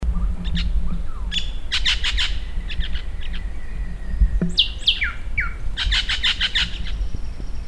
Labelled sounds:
Scaly-headed Parrot (Pionus maximiliani)
- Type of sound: flight call
- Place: Serra do Mar State Park. Curucutú, Brazil
- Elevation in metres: 800
- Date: 2010-10-12 11:00